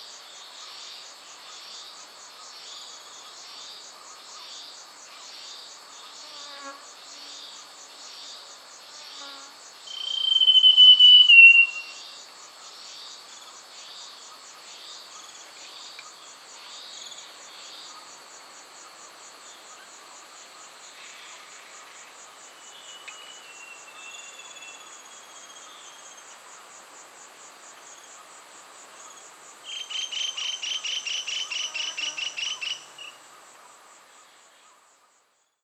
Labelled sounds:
Dark-backed Sibia (Heterophasia melanoleuca)